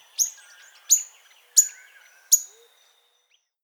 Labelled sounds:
Yellow-olive Flatbill (Tolmomyias sulphurescens)
- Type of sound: song
- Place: Mana Dulce, Cundinamarca, Colombia
- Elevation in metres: 380
- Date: 2020-03-04 07:00